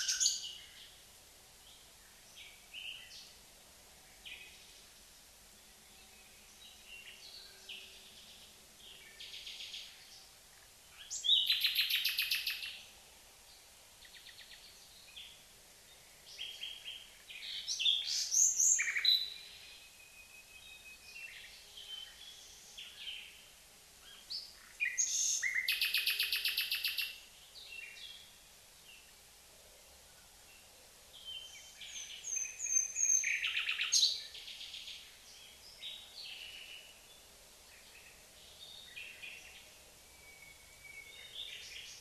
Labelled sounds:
Common Nightingale (Luscinia megarhynchos)
- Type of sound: song